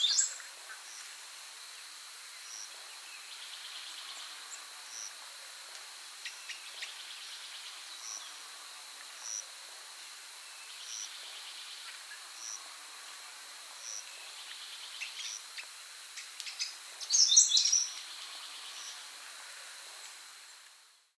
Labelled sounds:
Regal Sunbird (Cinnyris regius)